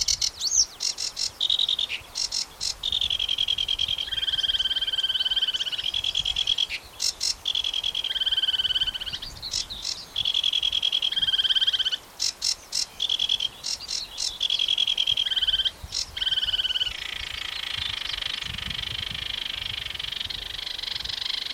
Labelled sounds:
Sedge Warbler (Acrocephalus schoenobaenus)
- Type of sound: song